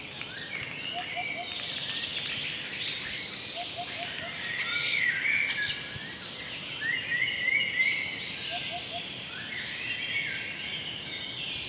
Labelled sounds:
Eurasian Hoopoe (Upupa epops)
- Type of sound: song
- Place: Chevroux, Broye-Vully, Vaud, Switzerland
- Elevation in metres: 440
- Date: 2021-05-15 09:00